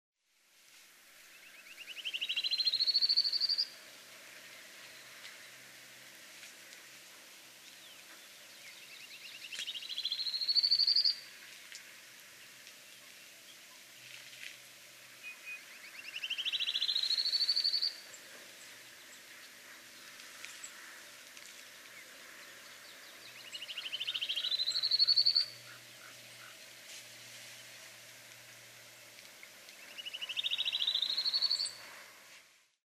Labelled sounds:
White-chinned Thistletail (Asthenes fuliginosa)
- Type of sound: song
- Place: Parque Nacional Natural Chingaza, Cundinamarca, Colombia
- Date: 2021-11-25 06:30